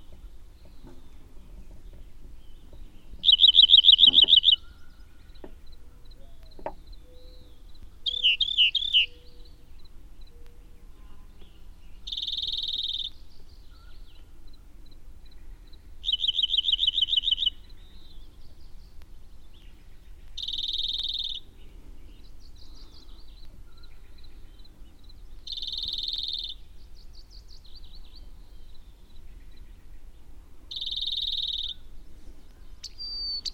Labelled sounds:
Rock Wren (Salpinctes obsoletus)
- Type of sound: song